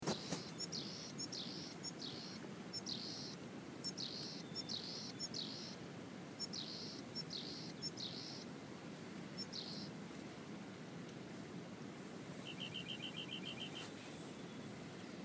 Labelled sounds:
Rock Wren (Salpinctes obsoletus)
- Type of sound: song
- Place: Wildhorse Lake, Steens Mountain, Princeton, Harney County, Oregon, United States
- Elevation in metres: 2600
- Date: 2014-07-02 04:30
- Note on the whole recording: Bird was probably about 50-75 feet away recorded from tent with iPhone 5s